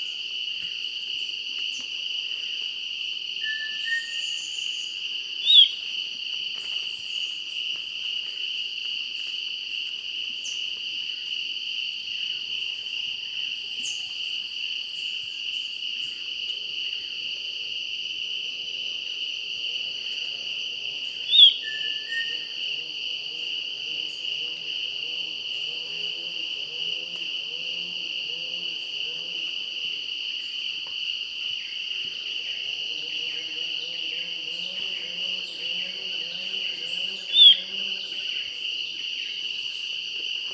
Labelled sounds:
Ochre-breasted Antpitta (Grallaricula flavirostris)
- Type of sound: call